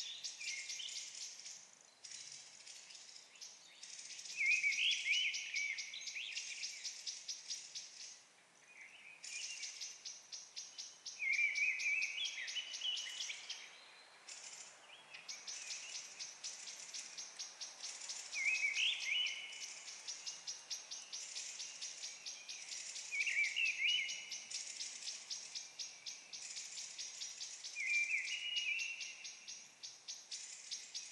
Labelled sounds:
Mistle Thrush (Turdus viscivorus)